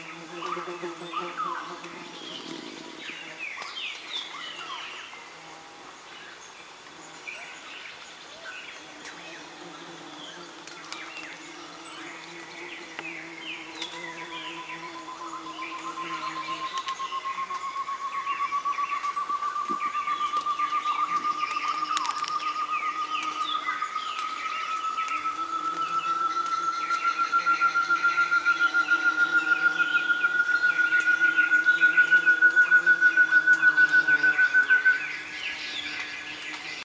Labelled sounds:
Cryptic Antthrush (Chamaeza meruloides)
- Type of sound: song